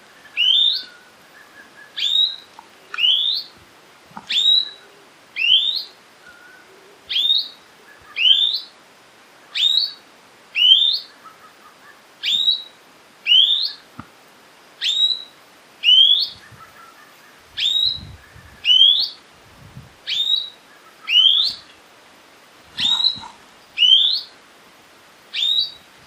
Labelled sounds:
Ochre-cheeked Spinetail (Synallaxis scutata)
- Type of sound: song
- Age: adult
- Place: Santa Rita do Novo Destino, Goiás, Chácara Jayrson, Brazil
- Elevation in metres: 500
- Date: 2021-02-04 7:47